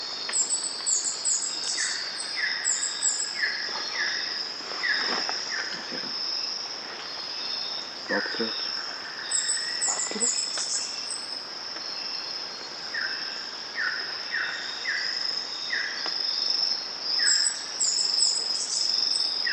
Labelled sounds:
Band-tailed Barbthroat (Threnetes ruckeri)
- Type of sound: song
- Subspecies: ruckeri
- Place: Bilsa, Mache-Chindul Hills, Ecuador
- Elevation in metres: 600
- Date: 2010-12-12 7:00